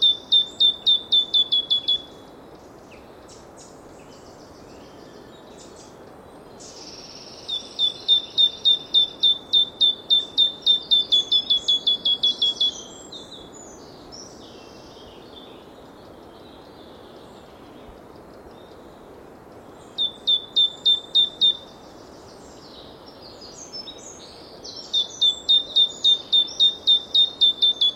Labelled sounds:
Great Tit (Parus major)
- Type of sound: song